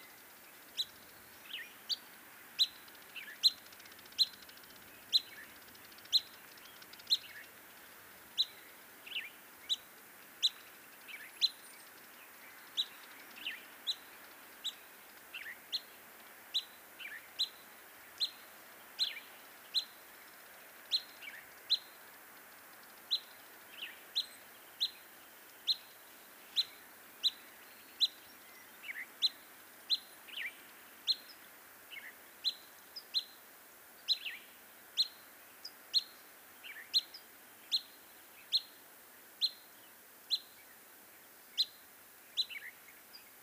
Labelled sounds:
Hammond's Flycatcher (Empidonax hammondii)
- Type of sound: call